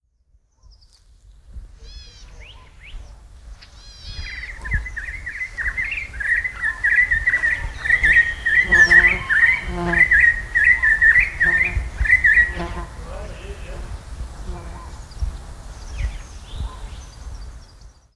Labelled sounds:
Striped Honeyeater (Plectorhyncha lanceolata)
- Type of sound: song
- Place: West Wyalong, New South Wales, Australia
- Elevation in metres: 280
- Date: 2015-02-27 17:30